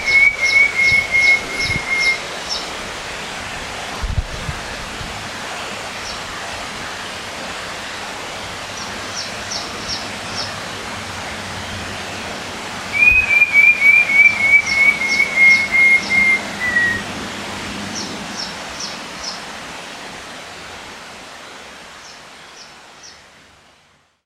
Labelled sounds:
Flutist Wren (Microcerculus ustulatus)
- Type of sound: song
- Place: La Escalera, Bolívar, Venezuela
- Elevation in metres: 1400
- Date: 2015-02-11 08:00